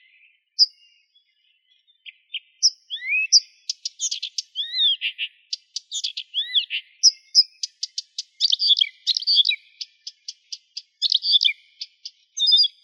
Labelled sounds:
Blyth's Reed Warbler (Acrocephalus dumetorum)
- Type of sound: song